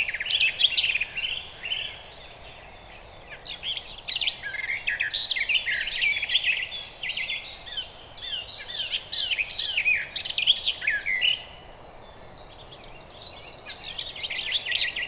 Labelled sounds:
Garden Warbler (Sylvia borin)
- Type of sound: song